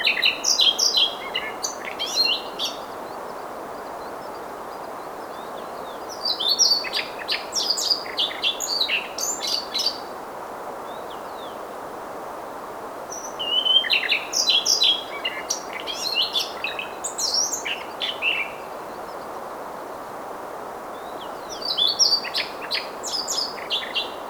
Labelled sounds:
Siberian Rubythroat (Calliope calliope)
- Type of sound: song